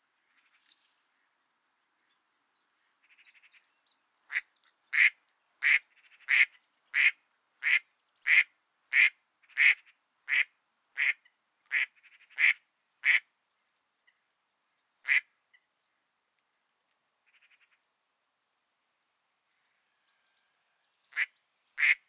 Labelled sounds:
Mallard (Anas platyrhynchos)
- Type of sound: call